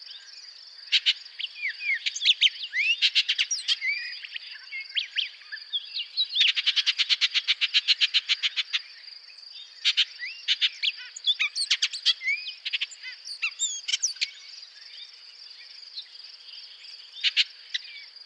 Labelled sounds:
Bullock's Oriole (Icterus bullockii)